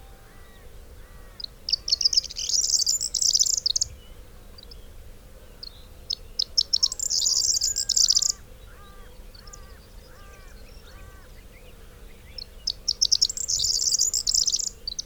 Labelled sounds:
Corn Bunting (Emberiza calandra)
- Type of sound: song